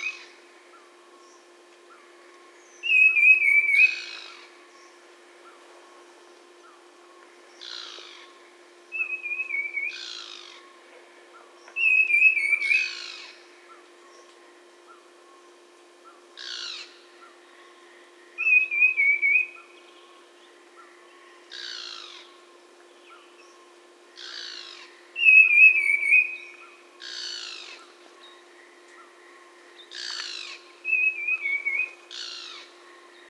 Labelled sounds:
Cachar Wedge-billed Babbler (Stachyris roberti)
- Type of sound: song